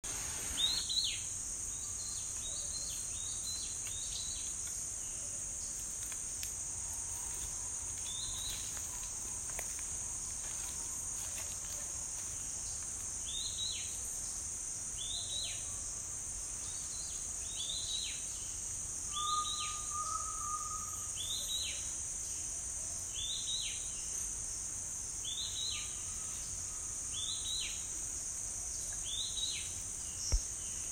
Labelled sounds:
Dot-backed Antbird (Hylophylax punctulatus)
- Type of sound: song
- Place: Centro de Investigación y Conservación de Río Los Amigos (CICRA), Peru
- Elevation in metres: 260
- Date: 2018-05-26 07:30